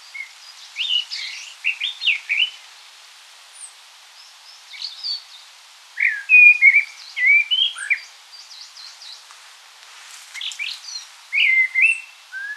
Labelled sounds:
Chinese Thrush (Turdus mupinensis)
- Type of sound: song